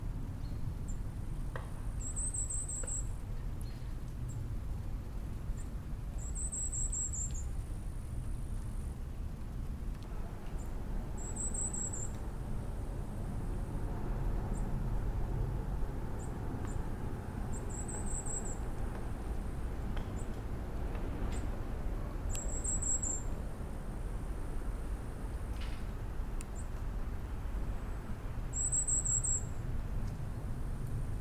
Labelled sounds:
Goldcrest (Regulus regulus)
- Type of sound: call
- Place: Verkių seniūnija (near Vilnius), Vilniaus miesto savivaldybė, Vilnius County, Lithuania
- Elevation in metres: 110
- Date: 2013-09-09 11:30
- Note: I saw around jumping a Regulus, may be a call or song of one of these sp. Some bits from the recording edited to shorten long spaces and very noisy parts. Recorded with DVR Olympus DN650. Albert Lastukhin (25/09/2013) confirmed ID as Goldcrest - Regulus regulus